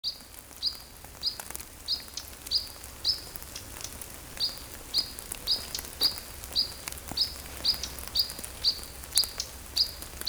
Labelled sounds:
European Pied Flycatcher (Ficedula hypoleuca)
- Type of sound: alarm call
- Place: Medvedevskiy rayon, Mari El Republic, Russian Federation
- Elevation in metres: 110
- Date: 2014-06-22 06:00